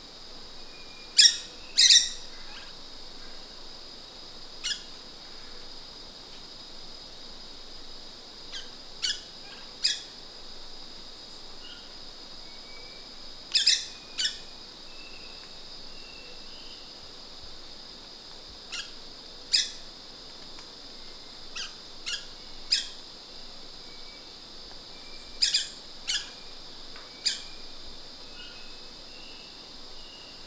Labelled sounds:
Duchess Lorikeet (Charmosynoides margarethae)
- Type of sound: call